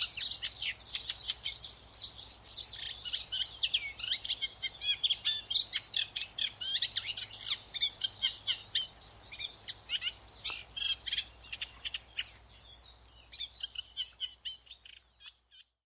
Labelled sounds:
Eurasian Reed Warbler (Acrocephalus scirpaceus)
- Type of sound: song